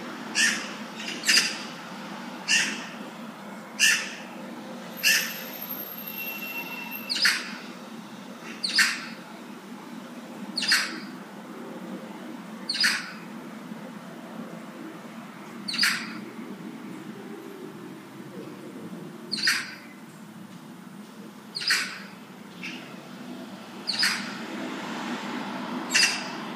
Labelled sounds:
Eurasian Magpie (Pica pica)
- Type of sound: call